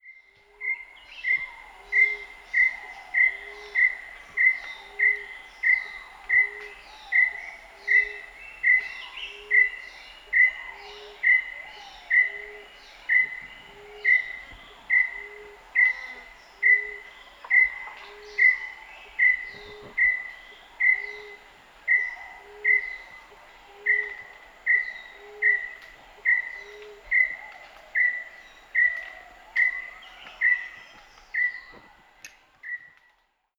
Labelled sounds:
Blue-eared Barbet (Psilopogon duvaucelii)
- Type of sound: call
- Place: Khlong Suan, Khlong Saeng Wildlife Sanctuary, Suratthani Province, Thailand
- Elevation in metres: 110
- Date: 2016-03-02 09:45
- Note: background noise clipped out in a few spots